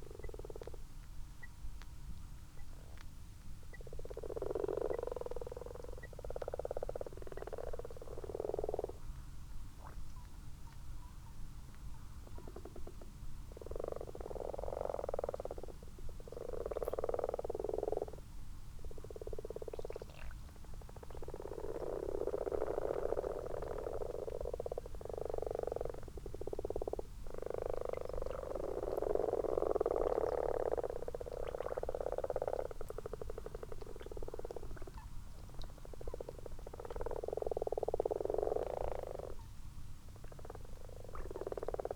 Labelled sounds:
Common Frog (Rana temporaria)
- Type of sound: advertisement call